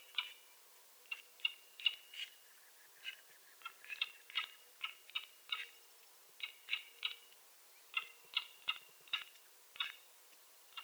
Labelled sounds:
Cactus Wren (Campylorhynchus brunneicapillus)